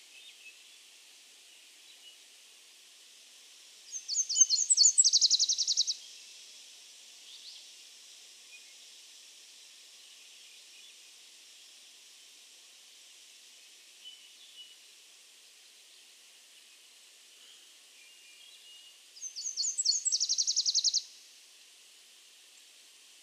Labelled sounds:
Nashville Warbler (Leiothlypis ruficapilla)
- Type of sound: song